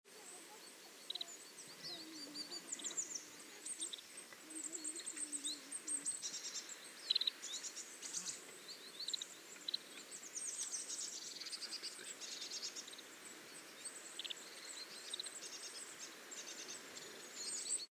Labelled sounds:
Lapland Longspur (Calcarius lapponicus)
- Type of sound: flight call
- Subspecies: lapponicus
- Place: Krynica Morska, Nowy Dwór Gdański County, Pomeranian Voivodeship, Poland
- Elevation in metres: 20
- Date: 2014-10-08 16:00
- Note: bird flying over on migration